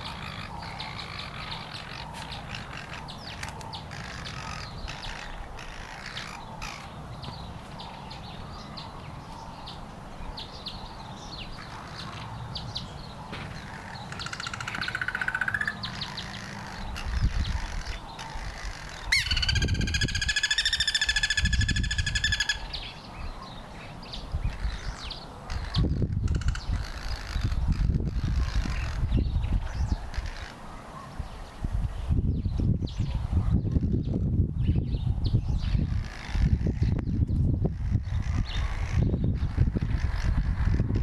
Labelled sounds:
Crested Barbet (Trachyphonus vaillantii)
- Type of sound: call, undescribed soft "kirr-kirr"sound?
- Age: adult
- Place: Fleurdal, Bloemfontein, Free State, South Africa
- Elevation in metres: 1400
- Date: 2020-06-22 09:30